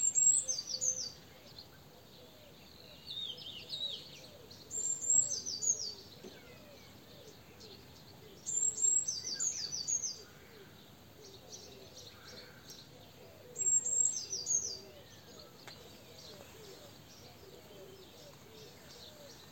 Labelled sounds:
Eurasian Blue Tit (Cyanistes caeruleus)